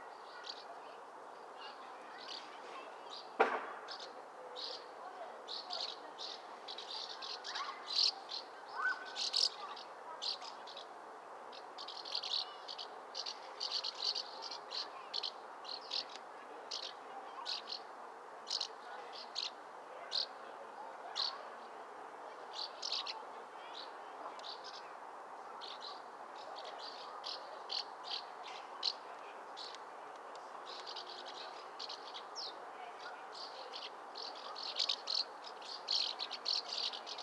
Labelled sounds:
Common House Martin (Delichon urbicum)
- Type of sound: flight call